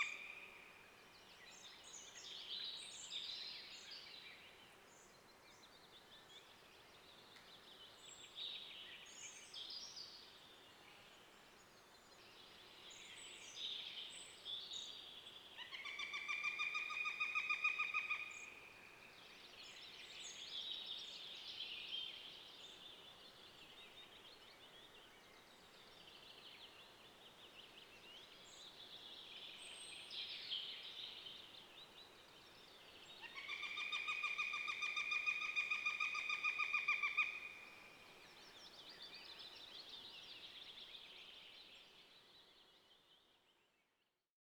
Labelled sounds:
Northern Goshawk (Accipiter gentilis)
- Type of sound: call